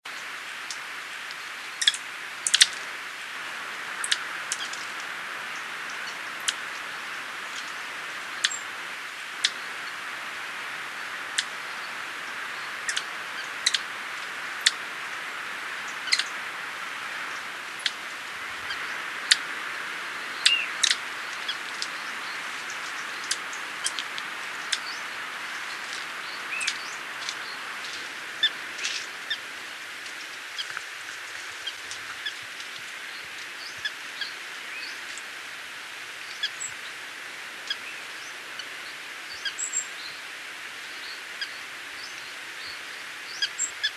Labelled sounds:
Des Murs's Wiretail (Sylviorthorhynchus desmurii)
- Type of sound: call
- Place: Río Lenca, Parque Nacional Alerce Andino, Llanquihue, Los Lagos, Chile
- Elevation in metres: 150
- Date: 2020-02-27 19:12
- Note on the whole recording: DCB 802-2e